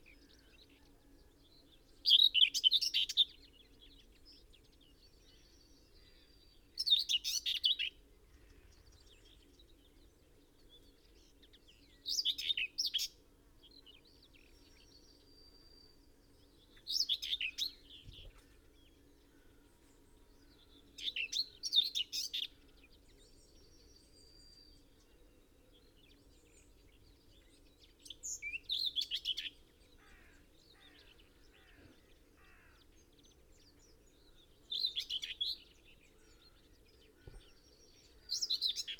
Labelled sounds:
Common Whitethroat (Curruca communis)
- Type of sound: song